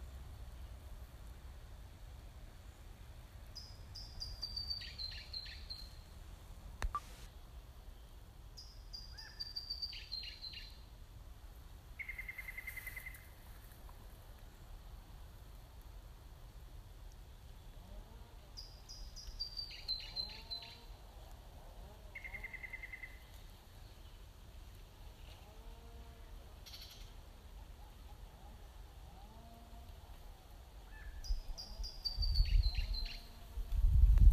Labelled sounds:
California Towhee (Melozone crissalis)
- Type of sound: song